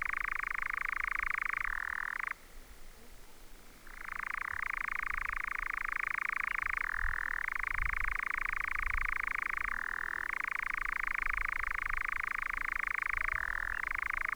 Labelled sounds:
European Nightjar (Caprimulgus europaeus)
- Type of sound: song